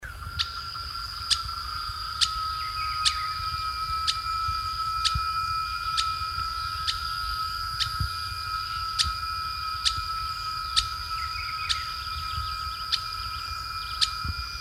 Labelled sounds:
Streaked Flycatcher (Myiodynastes maculatus)
- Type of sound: call
- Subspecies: solitarius
- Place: Salta: Pacha K'Anchay, entrance road to PN El Rey, Argentina
- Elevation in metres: 830
- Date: 2019-01-27 06:48